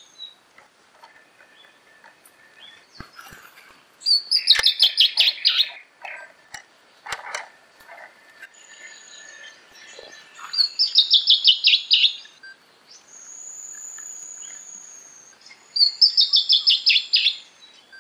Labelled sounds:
Bertoni's Antbird (Drymophila rubricollis)
- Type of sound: song